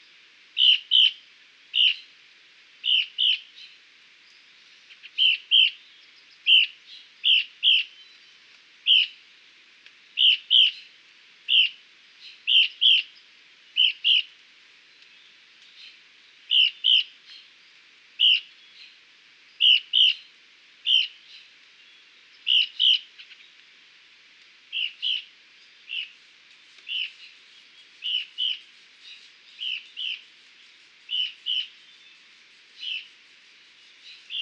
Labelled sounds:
Parker's Antbird (Cercomacroides parkeri)
- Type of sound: alarm call